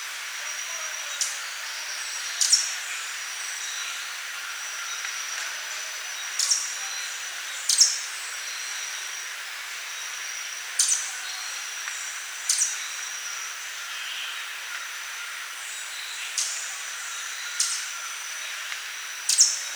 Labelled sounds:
White-tailed Sabrewing (Campylopterus ensipennis)
- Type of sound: song